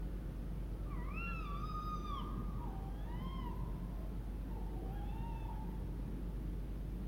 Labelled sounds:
Tawny Owl (Strix aluco)
- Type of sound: song
- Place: Radenac, Morbihan, Bretagne, France
- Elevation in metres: 100
- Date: 2020-08-26 04:00